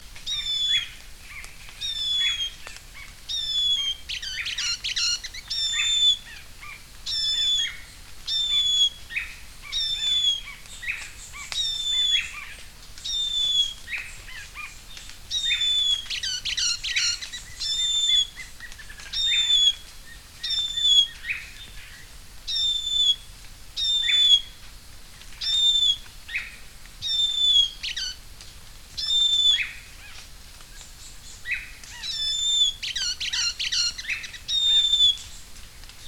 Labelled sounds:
Unicolored Antwren (Myrmotherula unicolor)
- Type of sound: song
- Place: Itapoá - Volta Velha, Santa Catarina, Brazil
- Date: 2004-08-10 08:30
- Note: ID certainty 100%. (Archiv. tape 334 side A track 16 seq. A)